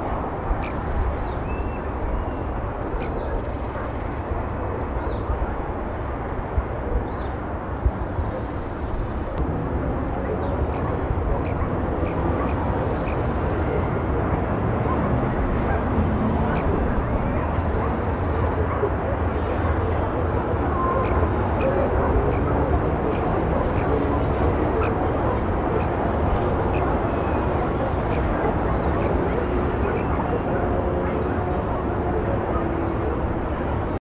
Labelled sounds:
Berylline Hummingbird (Saucerottia beryllina)
- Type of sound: call